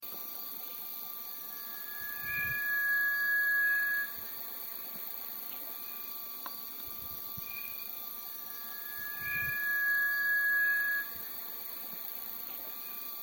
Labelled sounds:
Rail-babbler (Eupetes macrocerus)
- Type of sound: call
- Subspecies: macrocerus
- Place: Bakalalan-Bario Rd, Sarawak, Malaysia
- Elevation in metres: 1200
- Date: 2016-10-30 09:30
- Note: visual of bird while recording